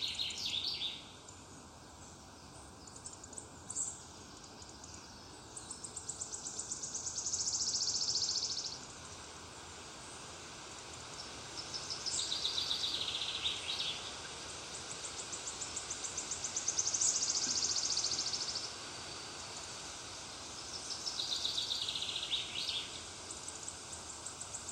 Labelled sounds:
Wood Warbler (Phylloscopus sibilatrix)
- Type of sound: song